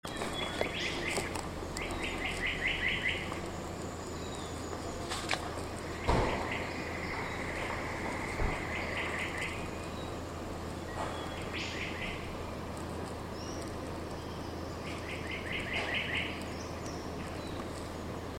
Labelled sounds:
Pied Monarch (Arses kaupi)
- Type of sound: call
- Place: East Barron, Queensland, Australia
- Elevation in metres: 750
- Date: 2013-12-21 14:30